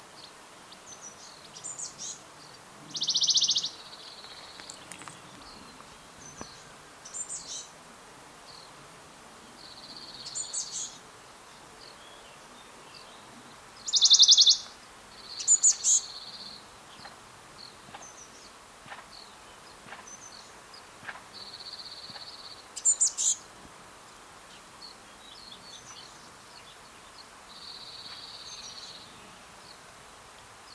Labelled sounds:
Western Bonelli's Warbler (Phylloscopus bonelli)
- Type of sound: song
- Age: adult
- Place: Schutzzone Hollen (near Biel-Benken), Arlesheim, Basel-Landschaft, Switzerland
- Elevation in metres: 340
- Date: 2023-04-27 17:00